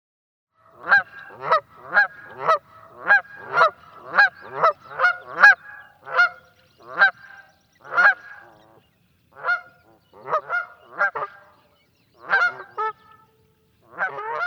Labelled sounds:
Canada Goose (Branta canadensis)
- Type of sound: call
- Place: Agassiz NWR, Minnesota, United States
- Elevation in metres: 340
- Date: 2011-05-29 07:56